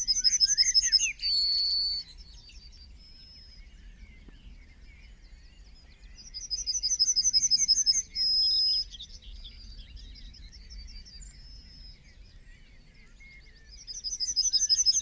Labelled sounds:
Yellowhammer (Emberiza citrinella)